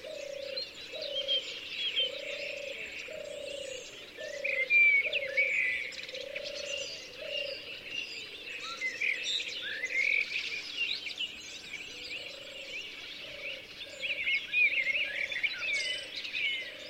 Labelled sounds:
European Turtle Dove (Streptopelia turtur)
- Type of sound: song